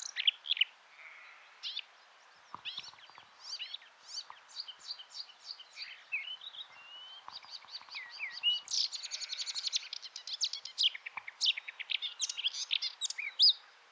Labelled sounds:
Marsh Warbler (Acrocephalus palustris)
- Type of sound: song